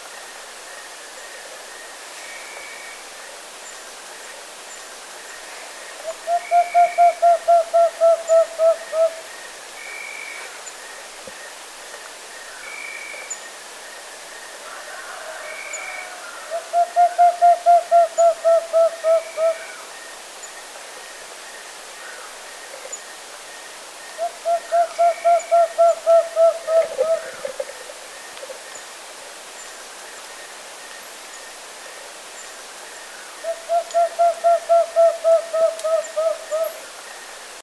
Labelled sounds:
Whiskered Screech Owl (Megascops trichopsis)
- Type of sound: song